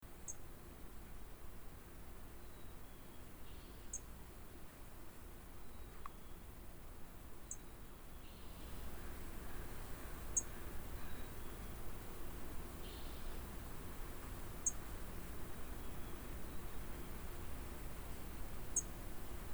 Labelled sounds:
Spotted Towhee (Pipilo maculatus)
- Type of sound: call
- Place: UBC campus, north shore, Vancouver, BC, Canada
- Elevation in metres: 50
- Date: 2009-07-27 7:00
- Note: juvenile scurrying among brambles